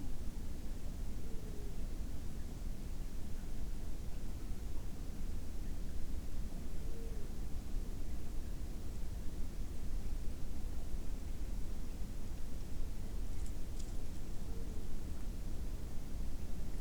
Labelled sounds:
Long-eared Owl (Asio otus)